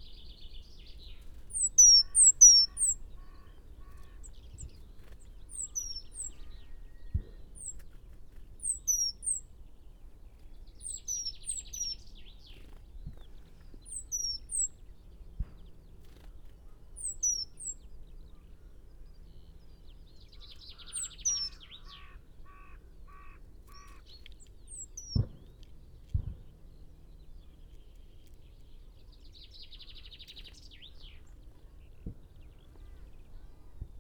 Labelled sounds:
Great Tit (Parus major)
- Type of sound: call